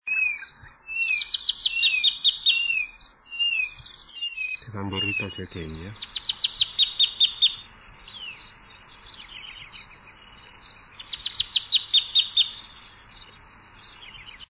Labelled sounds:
Chaco Earthcreeper (Tarphonomus certhioides)
- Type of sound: call, song
- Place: Arroyo Sanquilcó, west of Puán, Buenos Aires. Coordinates -38.45, -63.25, Argentina
- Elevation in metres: 240
- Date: 1999-12-12 09:00
- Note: One bird in thorny woodland and scrub